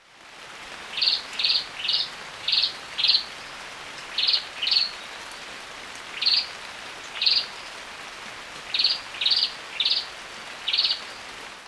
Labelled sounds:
Dark-necked Tailorbird (Orthotomus atrogularis)
- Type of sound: song
- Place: KM 16-18, Kaengkrachan NP, Thailand
- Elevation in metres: 380
- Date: 2014-07-25 06:00